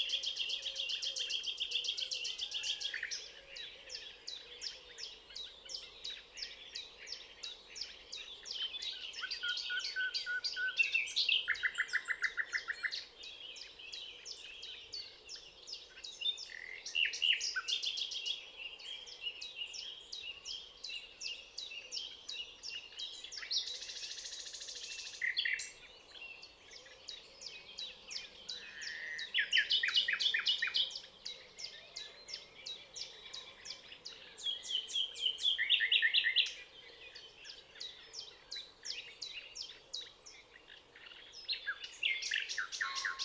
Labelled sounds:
Common Nightingale (Luscinia megarhynchos)
- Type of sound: song